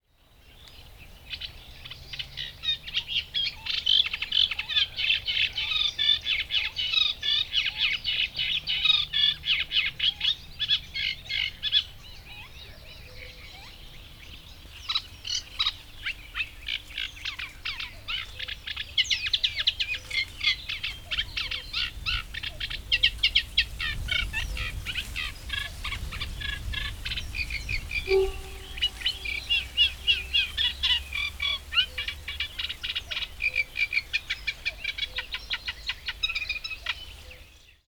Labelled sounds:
Eurasian Reed Warbler (Acrocephalus scirpaceus)
- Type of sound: song
- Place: Cisówka, Podlaskie Voivodeship, Poland
- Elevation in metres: 140
- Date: 2024-05-04 07:30